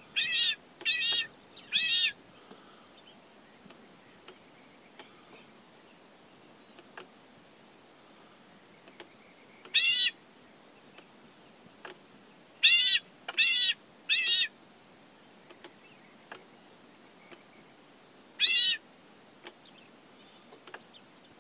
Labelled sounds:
Cape Longclaw (Macronyx capensis)
- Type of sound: call